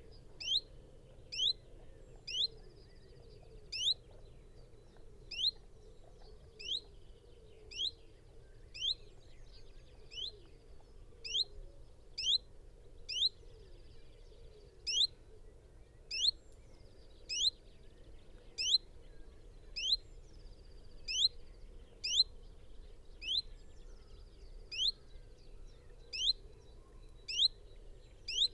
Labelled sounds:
Common Chiffchaff (Phylloscopus collybita)
- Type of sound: call